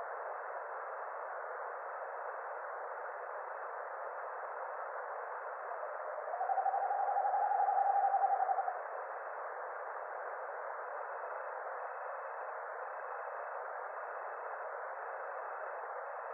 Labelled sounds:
Tawny Owl (Strix aluco)
- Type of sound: call